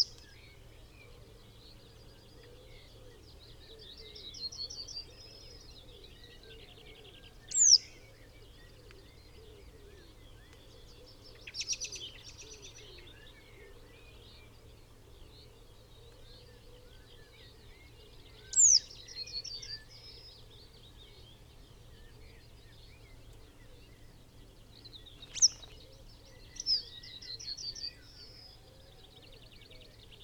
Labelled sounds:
Western Yellow Wagtail (Motacilla flava)